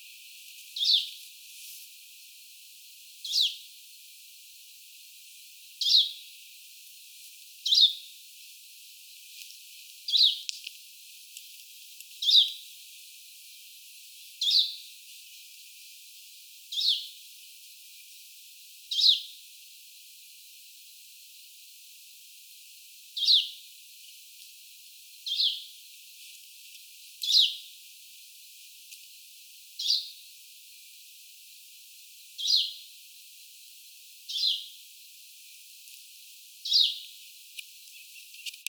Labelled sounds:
Painted Whitestart (Myioborus pictus)
- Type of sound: call